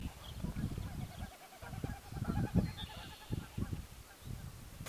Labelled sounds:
Wilson's Snipe (Gallinago delicata)
- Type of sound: display flight
- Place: Peterborough, Peterborough County, Ontario, Canada
- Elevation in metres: 220
- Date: 2015-04-26 07:30
- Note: Flying directly overhead on Centre Line @ Douro 3. Small marsh